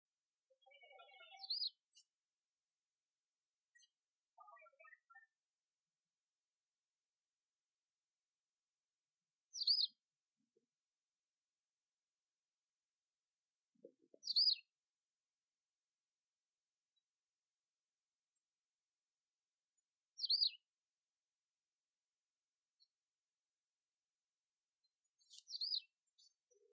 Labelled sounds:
Australian Pipit (Anthus australis)
- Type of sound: call
- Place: Boat Harbour, Kurnell, New South Wales, Australia
- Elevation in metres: 10
- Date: 2011-11-17 16:30
- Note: Adult bird perched on low vegetation in foredune. Previously was perched on nearby sign making similar calls. Observed catching a insect